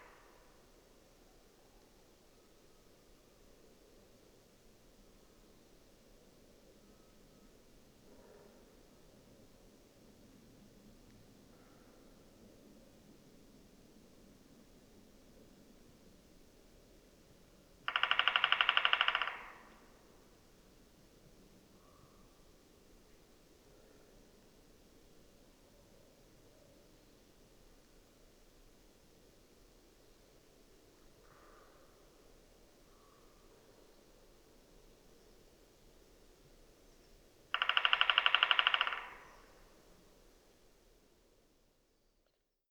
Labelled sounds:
Eurasian Three-toed Woodpecker (Picoides tridactylus)
- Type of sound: drumming